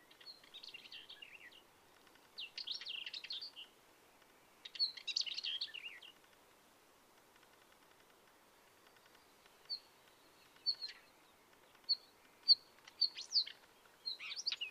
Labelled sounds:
Northern Wheatear (Oenanthe oenanthe)
- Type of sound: song